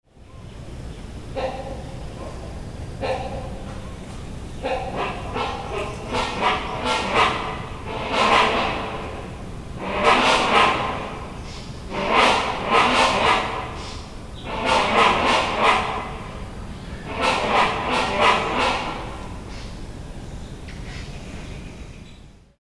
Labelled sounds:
Great Hornbill (Buceros bicornis)
- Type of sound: call
- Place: Halowa N.C., Golaghat, Assam, India
- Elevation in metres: 90
- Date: 2020-02-01 06:30